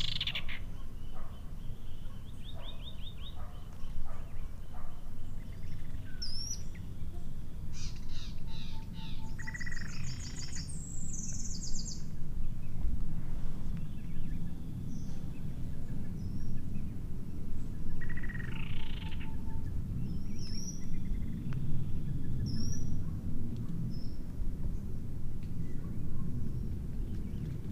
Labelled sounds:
Rusty-winged Antwren (Herpsilochmus frater)